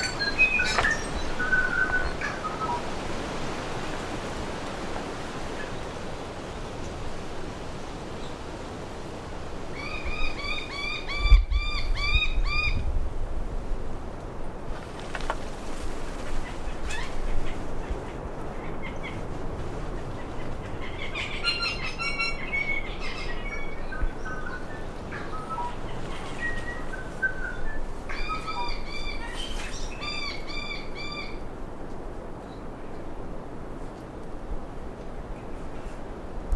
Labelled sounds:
Tui (Prosthemadera novaeseelandiae)